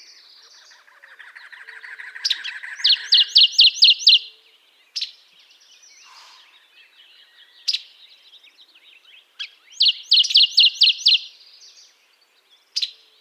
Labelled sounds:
Canyon Towhee (Melozone fusca)
- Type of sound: song